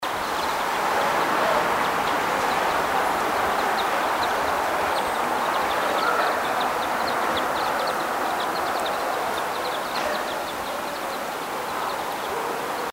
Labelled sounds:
Red Crossbill (Loxia curvirostra)
- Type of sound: flight call
- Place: New Found Gap, North Carolina, United States
- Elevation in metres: 1675
- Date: 2011-12-18
- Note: several birds flying past the parking area in the distance